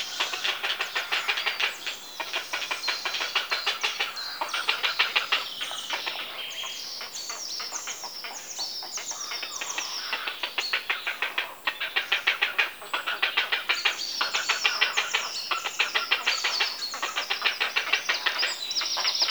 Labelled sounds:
Grey Heron (Ardea cinerea)